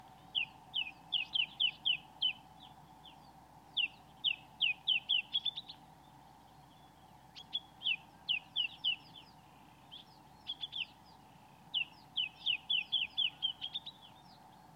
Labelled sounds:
Scarlet-chested Sunbird (Chalcomitra senegalensis)
- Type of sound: call, song
- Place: Kisongo, Arusha, Tanzania
- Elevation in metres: 1400
- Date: 2011-11-24 07:00
- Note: Dry country, farmland, zoom H4n, Rode Videomic, bird seen, no playback